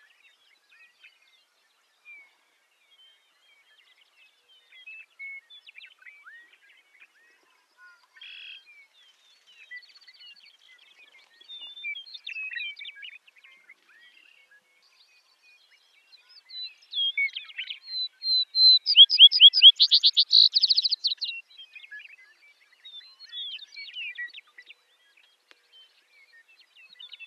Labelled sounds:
Vesper Sparrow (Pooecetes gramineus)
- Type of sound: song